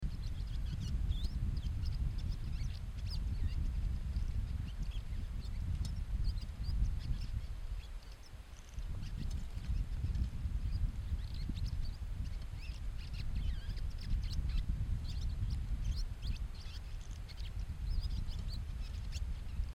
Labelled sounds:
Welcome Swallow (Hirundo neoxena)
- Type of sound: call
- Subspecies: neoxena
- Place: Werribee Treatment Plant, Victoria, Australia
- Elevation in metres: 0
- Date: 2014-03-19 09:00
- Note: A bird calling while perching on a sign near a beach